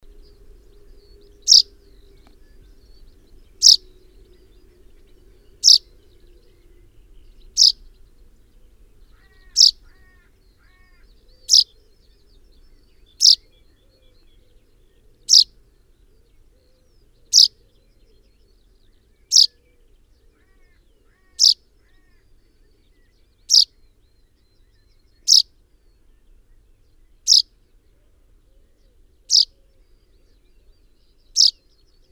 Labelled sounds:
Common Chaffinch (Fringilla coelebs)
- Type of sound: begging call, call
- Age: juvenile
- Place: Ryedale District (near Helperthorpe), North Yorkshire, England, United Kingdom
- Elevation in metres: 80
- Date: 2013-06-01 05:38
- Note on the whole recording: Fledgling chaffinch ... parabolic ... not filtered ... bursts of 'simple' song ..?